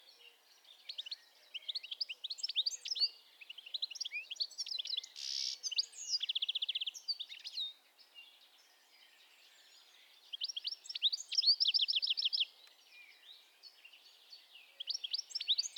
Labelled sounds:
European Goldfinch (Carduelis carduelis)
- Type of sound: song
- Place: Hässlö, Västerås, Sweden
- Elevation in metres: 10
- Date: 2016-06-12 03:59
- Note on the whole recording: One of a small group of birds in the top of a high tree in a park like garden